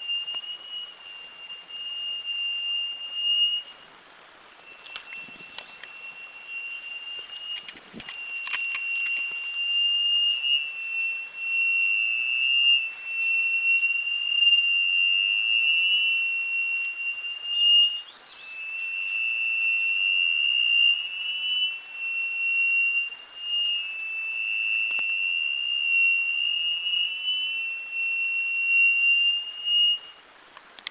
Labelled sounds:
Black-and-gold Cotinga (Lipaugus ater)
- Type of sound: song